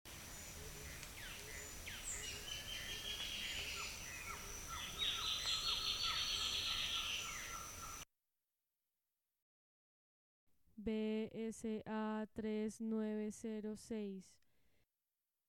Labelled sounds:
Gilded Barbet (Capito auratus)
- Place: PNN Chiribiquete, mesay Alto, Colombia
- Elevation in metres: 350
- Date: 2000-01-01